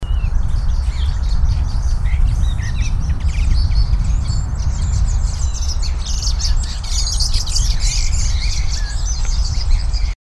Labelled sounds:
Common Blackbird (Turdus merula)
- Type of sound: alarm call
- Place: Landschaftspark Hachinger Tal, Oberbayern, Bayern, Germany
- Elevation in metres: 550
- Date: 2015-02-21 11:20